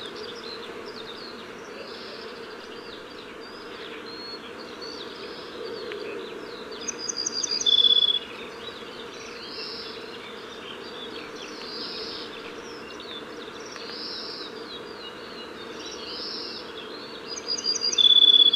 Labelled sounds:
Ortolan Bunting (Emberiza hortulana)
- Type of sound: song